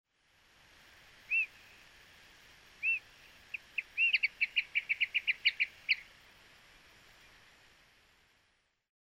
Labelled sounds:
Sharp-tailed Grass Tyrant (Culicivora caudacuta)
- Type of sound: call
- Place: Reserva Rincon Santa Maria, Ituzaingo, Corrientes, Argentina